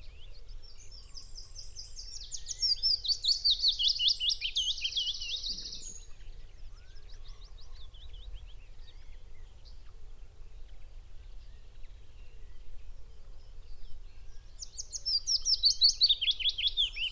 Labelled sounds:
Willow Warbler (Phylloscopus trochilus)
- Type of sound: song